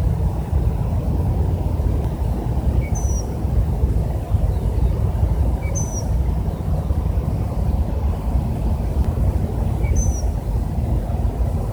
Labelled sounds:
Iberian Grey Shrike (Lanius meridionalis)
- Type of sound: song